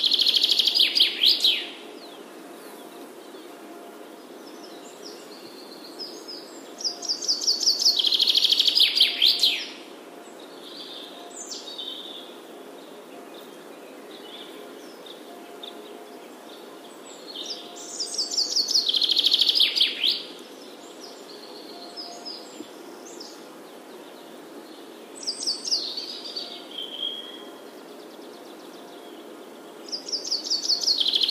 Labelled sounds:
Common Chaffinch (Fringilla coelebs)
- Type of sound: song